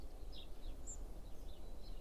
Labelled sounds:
Tree Pipit (Anthus trivialis)
- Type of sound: flight call
- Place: Kristinelund, Mörbylånga Municipality, Kalmar län, Sweden
- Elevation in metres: 20
- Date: 2022-05-15 05:31